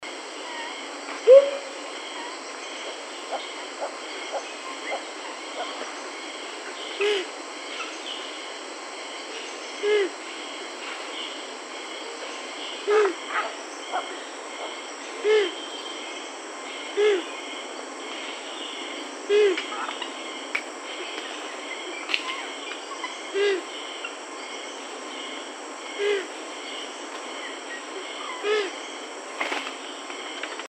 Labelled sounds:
Bay Coucal (Centropus celebensis)
- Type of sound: call
- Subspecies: celebensis
- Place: Toraut, Sulawesi, Indonesia
- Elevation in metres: 240
- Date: 2014-08-19 14:03